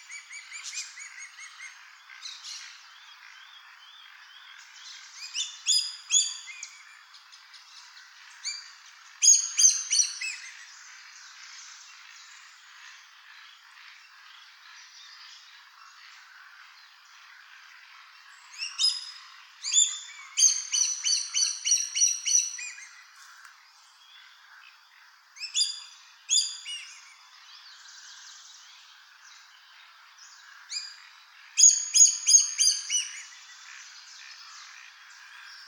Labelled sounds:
Common Black Hawk (Buteogallus anthracinus)
- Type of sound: song